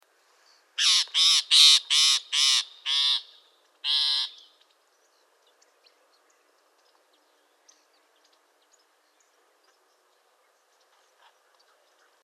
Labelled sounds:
Loggerhead Shrike (Lanius ludovicianus)
- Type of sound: call
- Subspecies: excubitorides
- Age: adult
- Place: San Bernardino National Wildlife Refuge, Cochise County, Arizona, United States
- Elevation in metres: 1100
- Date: 2020-09-12
- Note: one call series from the top of an 8m hackberry